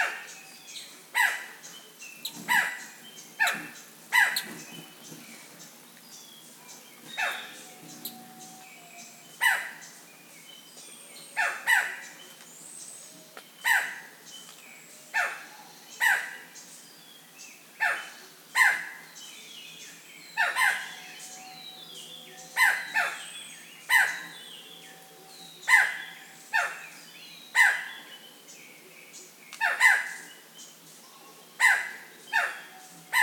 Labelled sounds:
Barred Forest Falcon (Micrastur ruficollis)
- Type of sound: song